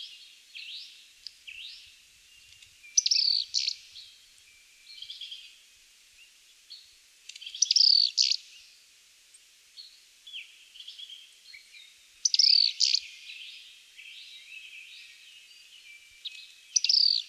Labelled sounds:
Yellow-billed Tit-Tyrant (Anairetes flavirostris)
- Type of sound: dawn song